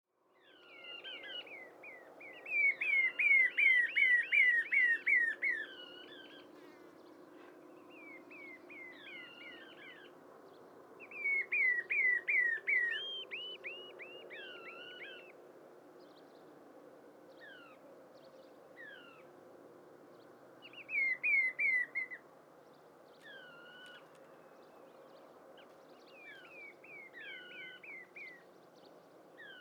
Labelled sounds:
Afghan Babbler (Argya huttoni)
- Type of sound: call, song
- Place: Geno protekted area, Iran
- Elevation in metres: 950
- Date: 2017-04-09 07:47